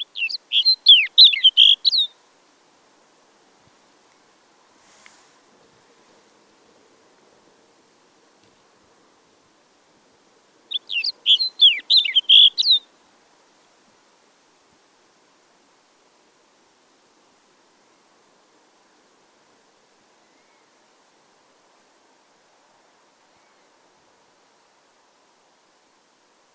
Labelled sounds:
Snow Bunting (Plectrophenax nivalis)
- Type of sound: song